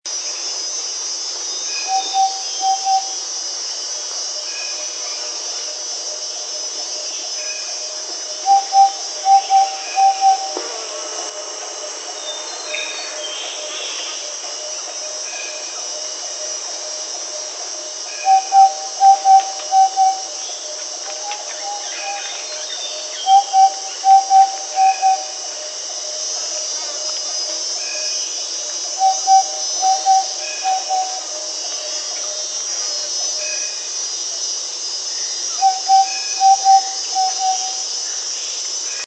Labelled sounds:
Fluffy-backed Tit-Babbler (Macronus ptilosus)
- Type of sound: song
- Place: Paya Maga, Bahagian Limbang, Sarawak, Malaysia
- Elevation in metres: 800
- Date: 2015-06-26 12:30